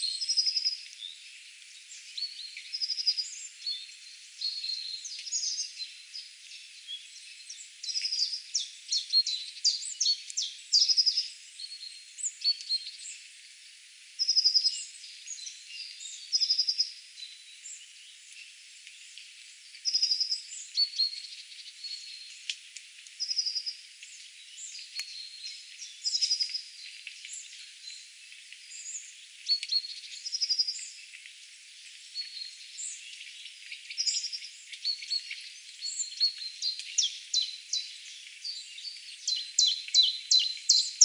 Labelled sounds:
Dunnock (Prunella modularis)
- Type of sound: flight call